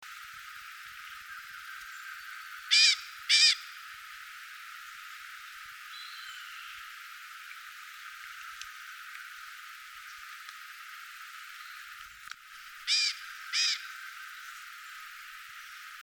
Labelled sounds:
Yellow-headed Caracara (Milvago chimachima)
- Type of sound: call
- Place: São Francisco Xavier, São José dos Campos, São Paulo state, Brazil
- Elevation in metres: 1300
- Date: 2011-06-19 10:30